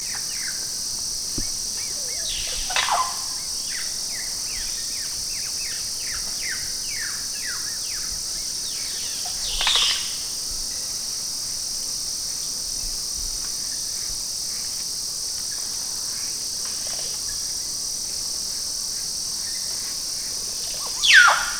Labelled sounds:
Casqued Oropendola (Cacicus oseryi)
- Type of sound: song
- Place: Manu Wildlife Centre, Madre de Dios, Peru
- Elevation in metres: 350
- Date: 2006-08-05 11:41
- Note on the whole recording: track T911. Habitat: Terra Firme. Weather: Clear, humid. Id-ed by: Voice+Sight. Sex of main vocalizer: M. Number vocalizing: 1